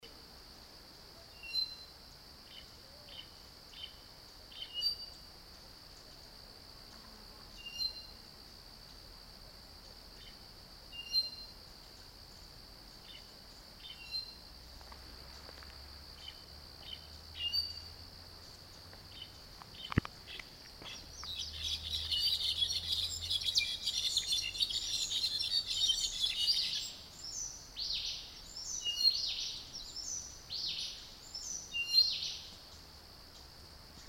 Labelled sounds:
Brown-backed Solitaire (Myadestes occidentalis)
- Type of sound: call, song
- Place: Reserva Guajiquiro, La Paz, Honduras
- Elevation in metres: 2100
- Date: 2015-12-15 06:00